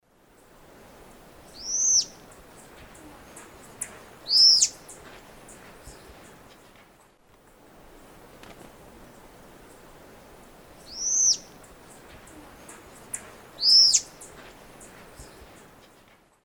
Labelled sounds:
Brown-capped Vireo (Vireo leucophrys)
- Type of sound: call
- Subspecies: leucophrys
- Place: Napo: 'Cabañas San Isidro', 1-2 km SW Cosanga, Ecuador
- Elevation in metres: 2050